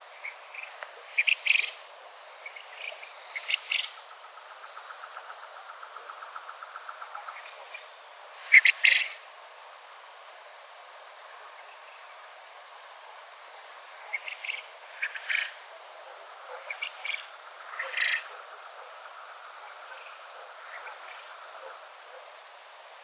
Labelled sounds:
Japanese Quail (Coturnix japonica)
- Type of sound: call, song
- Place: Bereiven Monastery, Mongolia
- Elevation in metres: 1325
- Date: 2010-07-25 22:00
- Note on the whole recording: 3-4 males singing